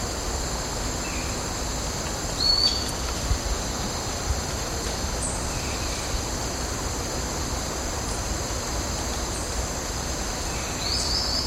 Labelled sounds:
White-lored Tyrannulet (Ornithion inerme)
- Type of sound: song